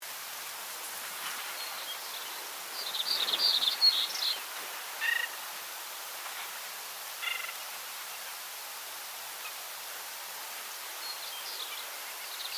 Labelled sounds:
Black-throated Grey Warbler (Setophaga nigrescens)
- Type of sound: song
- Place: Desatoya Range, Lander County, Nevada, United States
- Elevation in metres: 2300
- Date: 2017-06-08 12:00
- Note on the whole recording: Slightly trimmed version of XC375899 to highlight Black-throated Grey Warbler singing from a Pinyon about 20ft away. Amplified and high pass filter with Audacity. Recorded on Olympus LS-P2